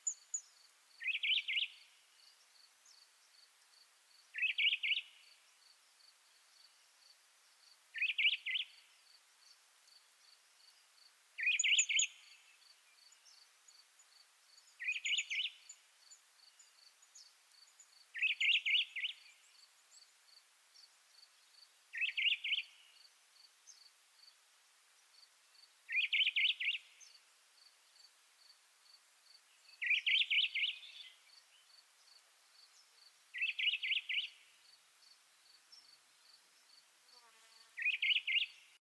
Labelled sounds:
Crissal Thrasher (Toxostoma crissale)
- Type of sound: call